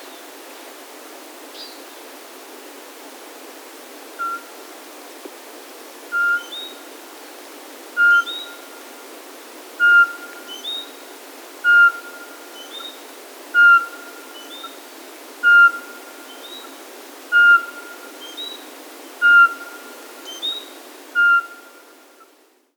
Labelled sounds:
Eurasian Pygmy Owl (Glaucidium passerinum)
- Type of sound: song